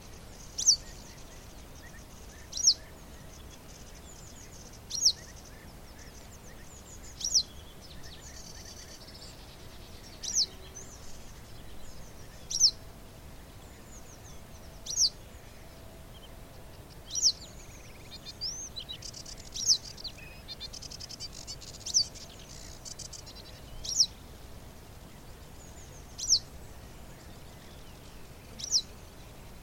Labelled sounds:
Western Yellow Wagtail (Motacilla flava)
- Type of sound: song
- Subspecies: flava
- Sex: male
- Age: adult
- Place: Hont, Balassagyarmati, Nógrád County, Hungary
- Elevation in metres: 130
- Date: 2016-06-11 08:00
- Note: The recording was not modified. This Yellow Wagtail was singing in a wet meadow